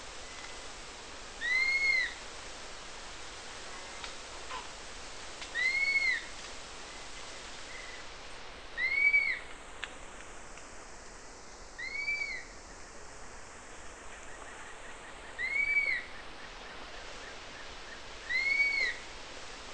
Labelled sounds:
Dusky-capped Flycatcher (Myiarchus tuberculifer)